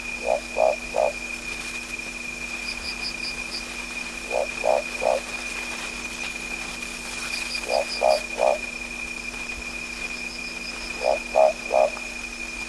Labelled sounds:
Australian Boobook (Ninox boobook)